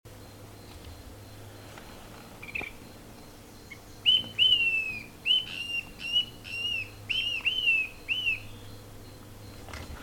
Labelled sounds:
Pale-edged Flycatcher (Myiarchus cephalotes)